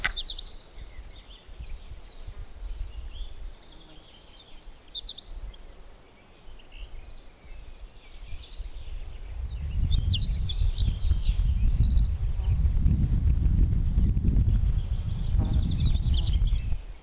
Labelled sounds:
European Stonechat (Saxicola rubicola)
- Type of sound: song
- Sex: male
- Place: Gmina Kampinos (near Bieliny), warszawski zachodni, mazowieckie, Poland
- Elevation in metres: 70
- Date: 2017-06-16 09:30